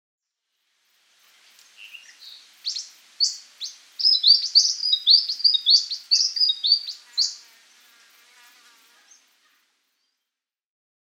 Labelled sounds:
Eastern Spinebill (Acanthorhynchus tenuirostris)
- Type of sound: song
- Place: Barren Grounds, New South Wales, Australia
- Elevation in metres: 600
- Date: 2012-10-16 09:30